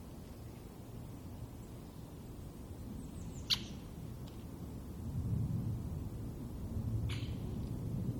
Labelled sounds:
Great Spotted Woodpecker (Dendrocopos major)
- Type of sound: call
- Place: Hanover Region (near Uetze), Lower Saxony, Germany
- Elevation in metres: 60
- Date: 2022-03-05 09:30